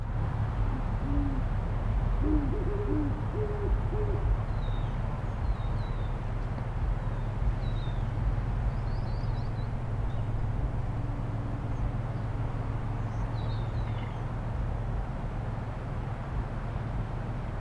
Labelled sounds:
Great Horned Owl (Bubo virginianus)
- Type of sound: song
- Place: Great Falls, Cascade County, Montana, United States
- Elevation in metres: 1000
- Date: 2016-02-26 12:28